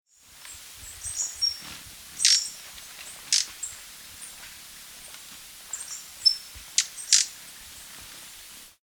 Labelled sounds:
Sparkling Violetear (Colibri coruscans)